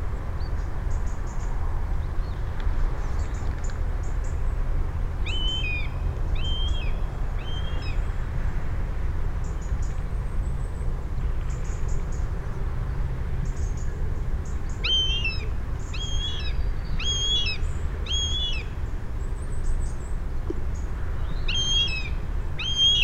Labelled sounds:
Common Buzzard (Buteo buteo)
- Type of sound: call